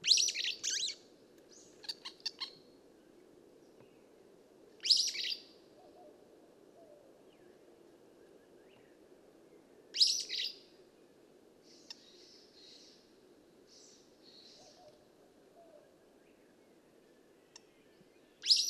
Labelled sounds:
Sulphur-bellied Flycatcher (Myiodynastes luteiventris)
- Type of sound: call